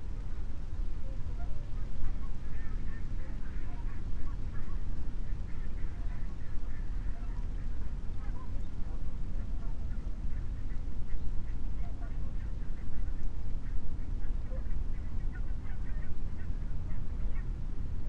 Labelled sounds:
Barnacle Goose (Branta leucopsis)